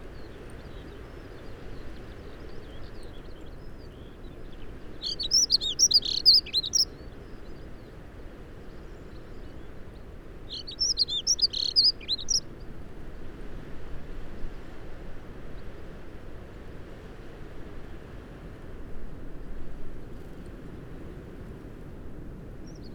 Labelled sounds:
Dunnock (Prunella modularis)
- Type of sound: song